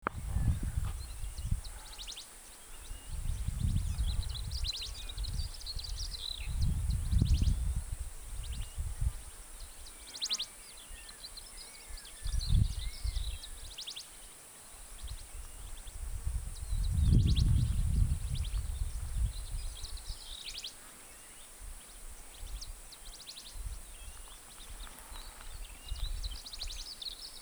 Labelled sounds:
Cape Grassbird (Sphenoeacus afer)
- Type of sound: call
- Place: Bo-Rhebokvlei, Haernersburg, Limpopo, South Africa
- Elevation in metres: 1600
- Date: 2021-12-01 09:30